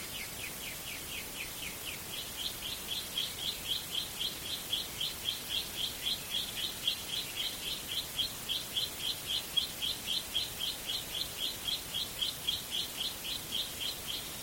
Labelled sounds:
Grey-breasted Spiderhunter (Arachnothera modesta)